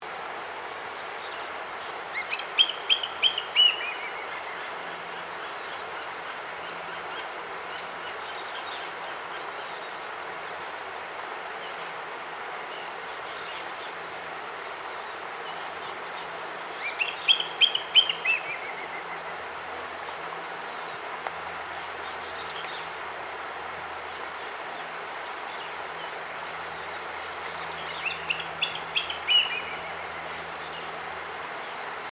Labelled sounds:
Common Black Hawk (Buteogallus anthracinus)
- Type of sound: call
- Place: Upper Walker Creek, Yavapai County, Arizona, United States
- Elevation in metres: 1200
- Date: 2022-05-31 07:00